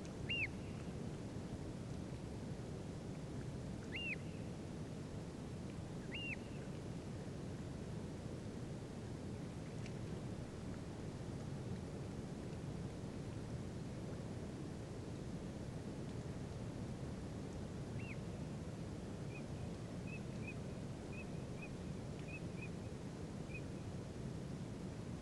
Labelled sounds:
Eurasian Oystercatcher (Haematopus ostralegus)
- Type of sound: nocturnal flight call